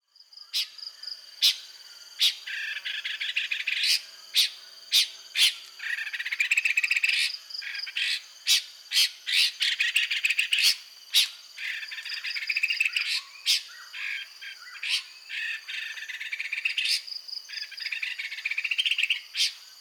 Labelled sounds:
Abbott's Babbler (Malacocincla abbotti)
- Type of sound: alarm call, call
- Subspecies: olivacea
- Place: Ketam Quarry, Singapore
- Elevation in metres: 10
- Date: 2021-01-27 08:00